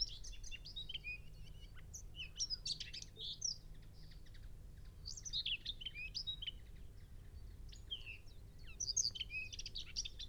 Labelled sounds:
Common Whitethroat (Curruca communis)
- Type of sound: song
- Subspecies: communis
- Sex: male
- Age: adult
- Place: Ryedale District (near West Lutton), North Yorkshire, England, United Kingdom
- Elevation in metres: 130
- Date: 2023-05-02 07:32